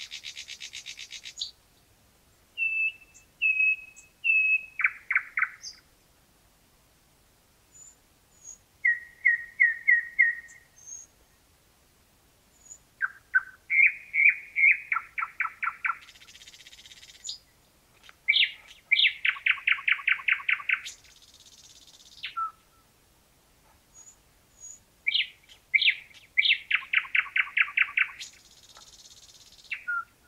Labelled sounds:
Thrush Nightingale (Luscinia luscinia)
- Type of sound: song